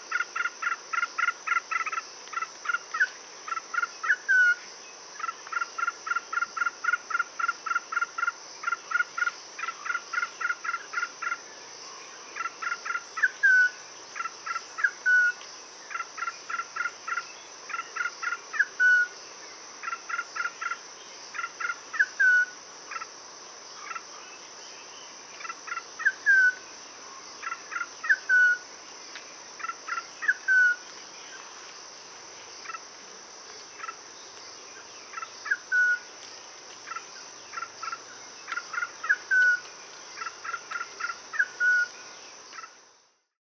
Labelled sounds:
Black-capped Bulbul (Rubigula melanicterus)
- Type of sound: call